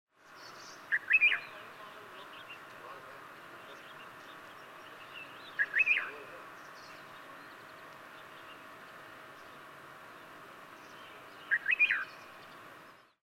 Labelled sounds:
Red-vented Bulbul (Pycnonotus cafer)